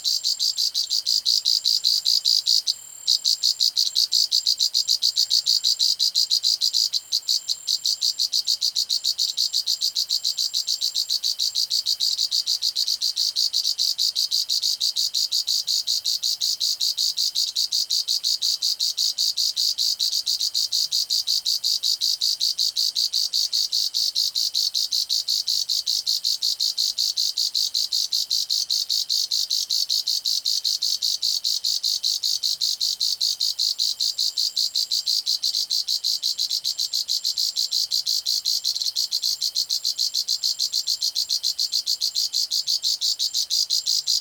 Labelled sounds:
Hexacentrus fuscipes
- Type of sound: calling song